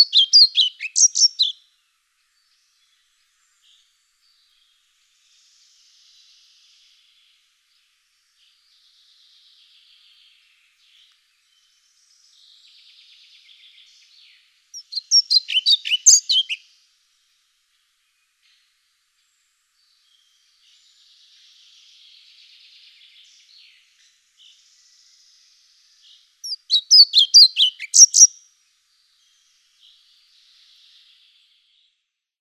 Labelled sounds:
European Pied Flycatcher (Ficedula hypoleuca)
- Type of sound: song